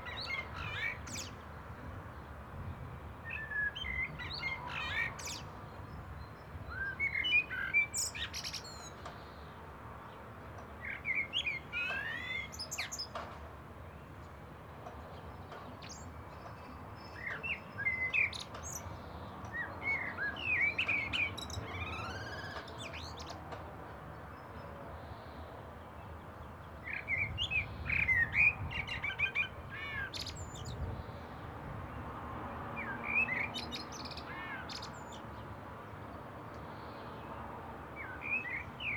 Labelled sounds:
Common Blackbird (Turdus merula)
- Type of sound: song